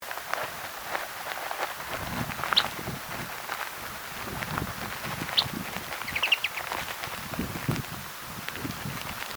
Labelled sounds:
Rufous-banded Miner (Geositta rufipennis)
- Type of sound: call
- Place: Lago Buenos Aires, Santa Cruz, Argentina
- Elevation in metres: 1400
- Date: 2018-03-16 11:00
- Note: On cliffs on edge of plateau about 25ft away